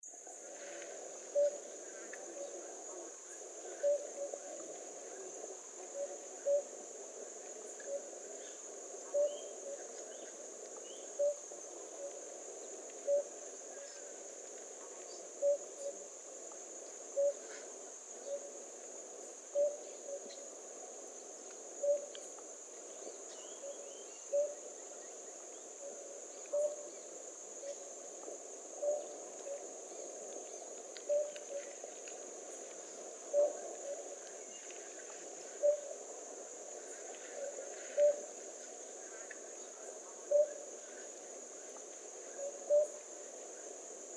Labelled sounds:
Yellow-billed Barbet (Trachyphonus purpuratus)
- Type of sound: song
- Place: Kirimia, Semuliki National Park, Bundibugyo, Western Region, Uganda
- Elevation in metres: 700
- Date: 2015-03-07 09:10
- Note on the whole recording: Two individuals singing. Habitat: primary evergreen forest